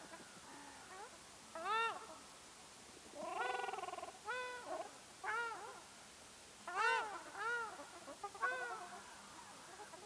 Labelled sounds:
Ruddy Shelduck (Tadorna ferruginea)
- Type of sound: call